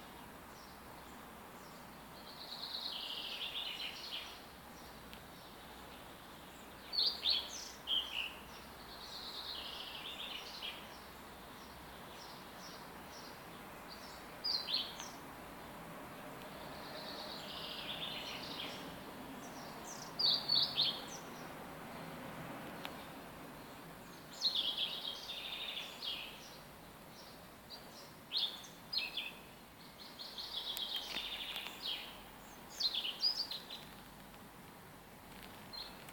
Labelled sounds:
European Pied Flycatcher (Ficedula hypoleuca)
- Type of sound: song